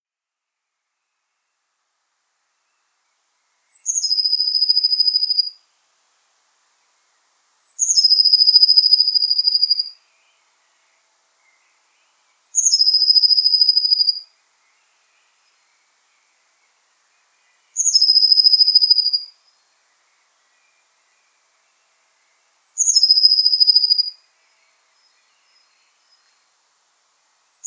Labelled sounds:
Eurasian Blue Tit (Cyanistes caeruleus)
- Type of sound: song
- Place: Arnhem, Arnhem, Gelderland, Netherlands
- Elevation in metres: 10
- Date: 2019-04-19 05:31